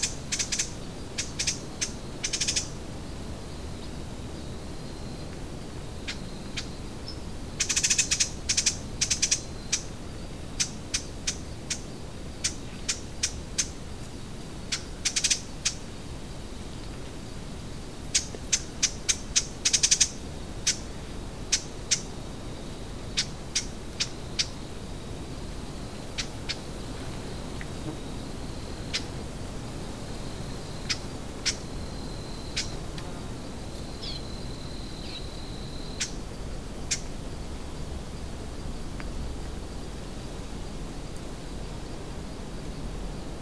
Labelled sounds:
Japanese Bush Warbler (Horornis diphone)